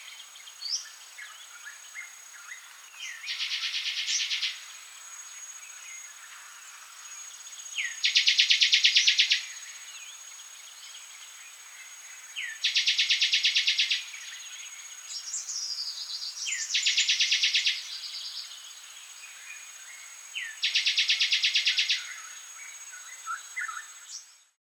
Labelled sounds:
Cinnamon Bracken Warbler (Bradypterus cinnamomeus)
- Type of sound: song